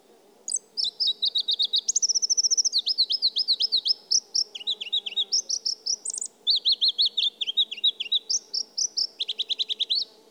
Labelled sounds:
Pallas's Leaf Warbler (Phylloscopus proregulus)
- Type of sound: song
- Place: Mirnoye, Turukhansky District, Krasnoyarsk Krai, Russian Federation
- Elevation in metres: 20
- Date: 2017-06-09 05:00